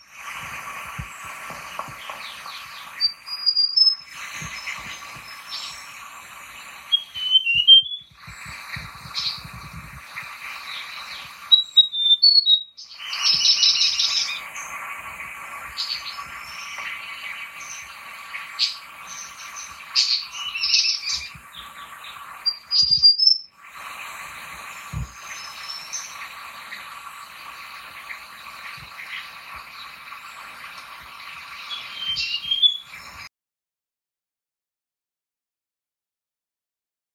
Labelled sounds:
Mountain Tailorbird (Phyllergates cucullatus)
- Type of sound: song